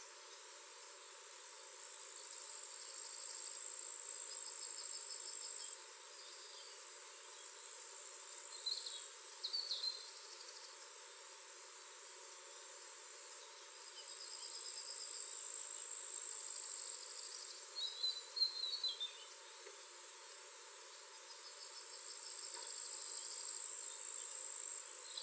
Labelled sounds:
European Robin (Erithacus rubecula)
- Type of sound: song